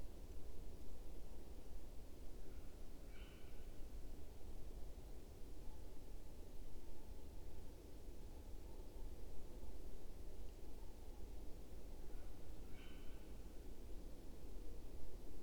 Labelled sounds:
Great Grey Owl (Strix nebulosa)
- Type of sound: song